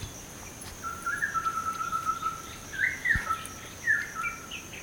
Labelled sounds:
Yellow-throated Nicator (Nicator vireo)
- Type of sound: song
- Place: Semuliki Forest NP, Uganda
- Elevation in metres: 700
- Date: 2023-07-04 11:00